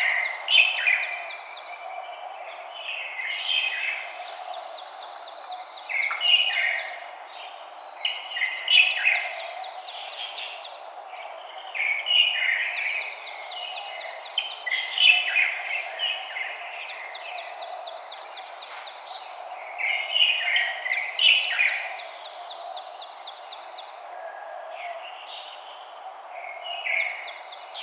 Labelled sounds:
Japanese Tit (Parus minor)
- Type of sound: song